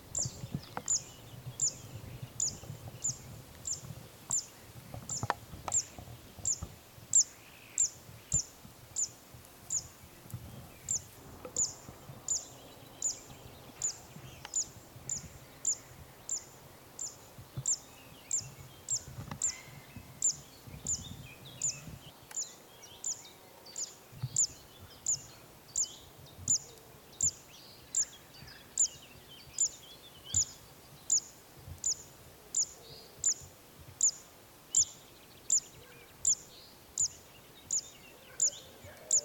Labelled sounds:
Zitting Cisticola (Cisticola juncidis)
- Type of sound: song